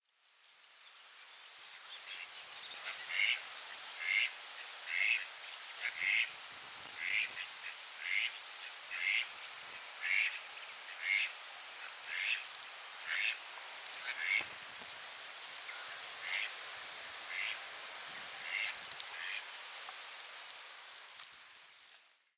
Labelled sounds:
Mallard (Anas platyrhynchos)
- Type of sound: call
- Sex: male
- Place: Foce del Tordino, TE, Italy
- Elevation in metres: 0
- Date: 2017-07-05 14:00